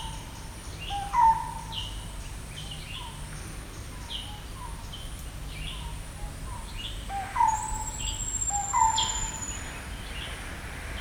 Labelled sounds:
Lineated Barbet (Psilopogon lineatus)
- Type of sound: song